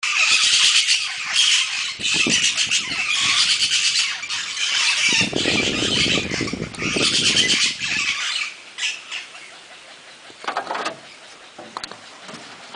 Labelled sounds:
Short-tailed Parrot (Graydidascalus brachyurus)
- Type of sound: a
- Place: Reserva de Desenvolvimento Sustentavel Mamiraua, Brazil
- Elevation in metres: 35
- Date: 2009-04-05 17:47